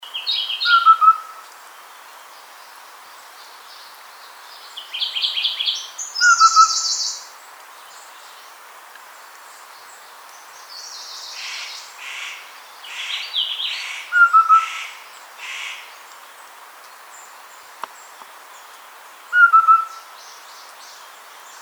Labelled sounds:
Streak-breasted Scimitar Babbler (Pomatorhinus ruficollis)
- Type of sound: song
- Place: Wu Yi-Peng, Sichuan, China
- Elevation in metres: 2550
- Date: 2006-04-26 08:30